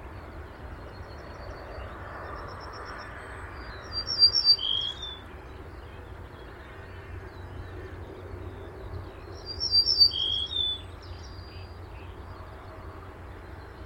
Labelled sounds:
Ortolan Bunting (Emberiza hortulana)
- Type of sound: song